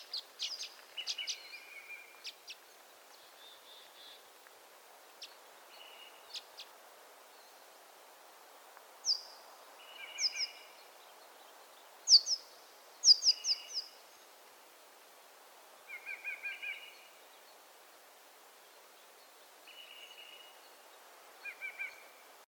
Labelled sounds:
White-breasted Nuthatch (Sitta carolinensis)
- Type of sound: call